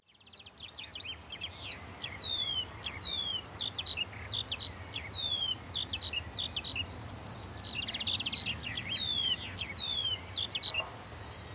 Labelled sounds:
Eurasian Skylark (Alauda arvensis)
- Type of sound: song
- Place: Naturpark Stromberg-Heuchelberg, Baden-Württemberg, Germany
- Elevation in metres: 240
- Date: 2016-05-26